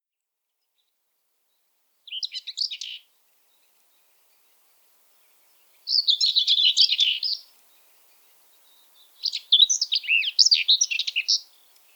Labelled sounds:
Common Whitethroat (Curruca communis)
- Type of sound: song
- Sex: male
- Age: adult
- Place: OT Marnewaard & William Louis of Nassau Barracks (near Lauwersoog), Het Hogeland, Groningen, Netherlands
- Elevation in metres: 0
- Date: 2021-05-30 11:57